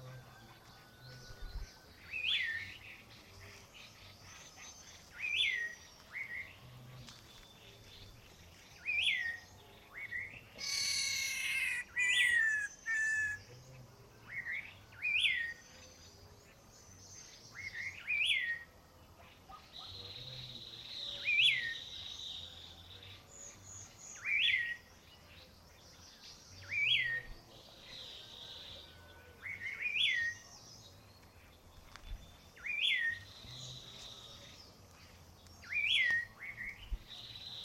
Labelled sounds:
Grey-sided Laughingthrush (Pterorhinus caerulatus)